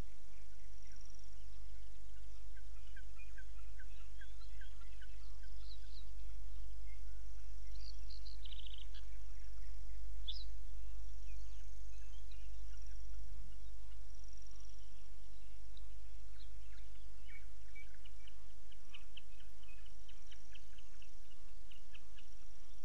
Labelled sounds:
Common Snipe (Gallinago gallinago)
- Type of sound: call